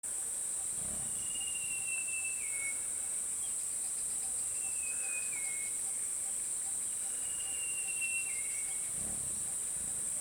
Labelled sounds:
Dark-backed Sibia (Heterophasia melanoleuca)
- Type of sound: song
- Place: Tatkon, Yamethin, Naypyidaw Union Territory, Myanmar
- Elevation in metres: 440
- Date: 2015-10-25 08:00